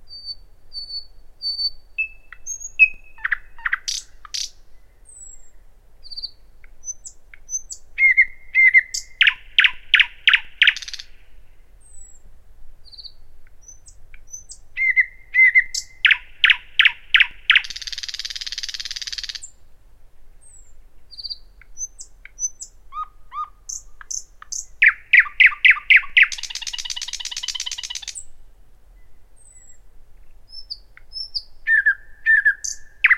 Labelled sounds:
Thrush Nightingale (Luscinia luscinia)
- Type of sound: song